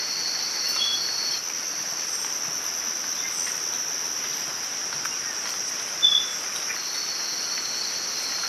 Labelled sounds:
Fiery-capped Manakin (Machaeropterus pyrocephalus)
- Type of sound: song
- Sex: male
- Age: adult
- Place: Paraúna, Paraúna, Goiás, Brazil
- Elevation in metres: 700
- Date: 2021-01-16 9:35